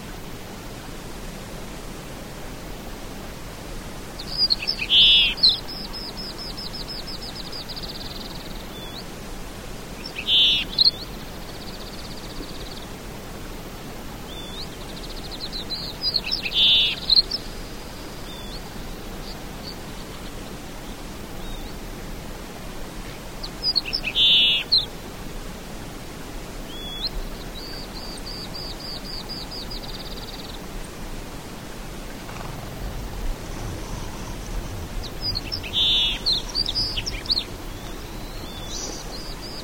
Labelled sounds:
Scribble-tailed Canastero (Asthenes maculicauda)
- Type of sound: call, song
- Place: Río Milluni high camp, near Titi Amaya; Inquisivi, La Paz, Bolivia
- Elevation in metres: 3650
- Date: 1993-11-23 18:45